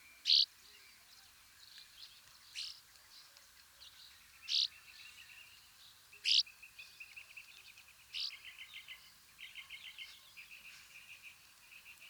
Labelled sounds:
Northern Rough-winged Swallow (Stelgidopteryx serripennis)
- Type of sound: flight call
- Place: subida al mogote de humo San Agustín Etla, San Agustín Etla, Oaxaca, Mexico
- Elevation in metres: 1700
- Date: 2022-06-20 09:10